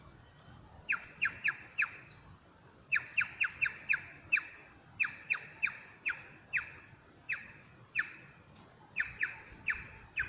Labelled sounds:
Black-chested Jay (Cyanocorax affinis)
- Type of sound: song
- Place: El Valle de Antón, Coclé Province, Panama
- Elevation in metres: 600
- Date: 2021-01-19 17:25